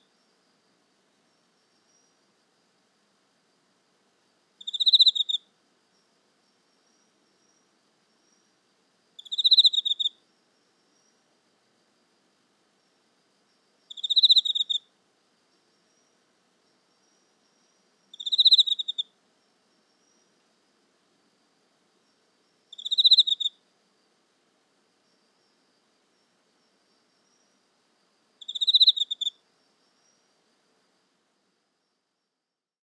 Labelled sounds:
Teleogryllus emma
- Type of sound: calling song